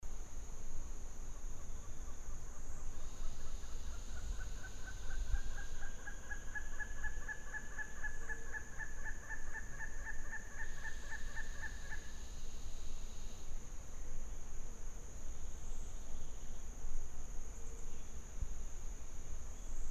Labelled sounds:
Grey-headed Kite (Leptodon cayanensis)
- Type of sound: song
- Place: Finca Ramírez, vereda Ayacucho, San Cayetano, Norte de Santander, Colombia
- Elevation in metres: 550
- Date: 2009-12-20 08:30